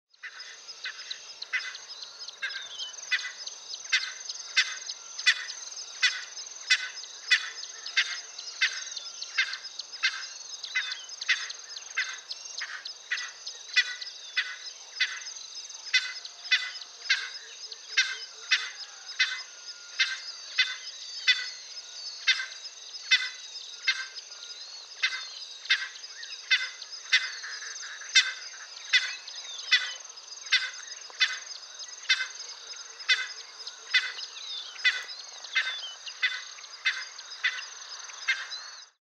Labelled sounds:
Red-necked Spurfowl (Pternistis afer)
- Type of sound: call
- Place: farms west of Chisamba, Central province, Zambia
- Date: 2017-12-04 05:15